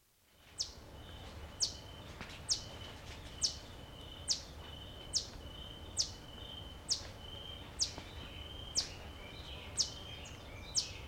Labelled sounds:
Fawn-breasted Brilliant (Heliodoxa rubinoides)
- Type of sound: call
- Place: Corregimiento de Bitaco, Finca Montebello, Chicoral, La Cumbre, Valle del Cauca, Colombia
- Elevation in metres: 2020